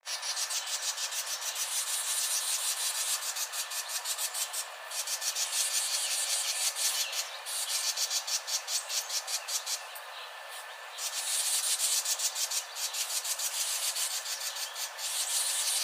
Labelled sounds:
Carolina Wren (Thryothorus ludovicianus)
- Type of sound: alarm call
- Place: Dover, Kent County, Delaware, United States
- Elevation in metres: 10
- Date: 2016-06-19 11:00
- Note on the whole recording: Several birds giving alarm calls in a tree. Filtered and amplified